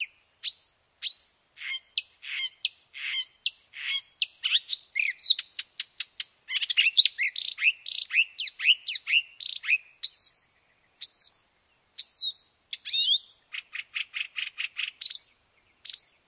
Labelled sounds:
Marsh Warbler (Acrocephalus palustris)